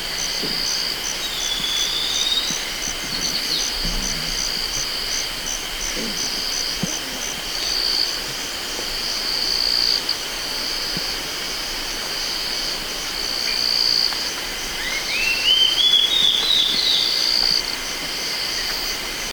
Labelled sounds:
Olivaceous Woodcreeper (Sittasomus griseicapillus)